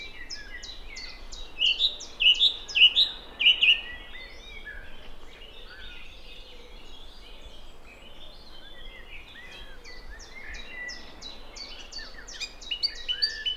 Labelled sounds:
Song Thrush (Turdus philomelos)
- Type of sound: song
- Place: The Undercliff, Devon, England, United Kingdom
- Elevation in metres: 80
- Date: 2019-05-11 15:35
- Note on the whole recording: Singing within the amazing landscape that is the Undercliff. Recorded handheld with an Olympus LS-12 and Sennheiser ME66. De-amplified slightly to -6 dB as signal was a little "hot"